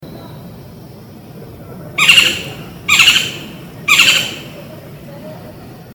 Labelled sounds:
Velasquez's Woodpecker (Melanerpes santacruzi)
- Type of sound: song
- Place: Barra de Santiago, Jujutla, Ahuachapan, El Salvador
- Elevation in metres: 10
- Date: 2014-05-15 11:30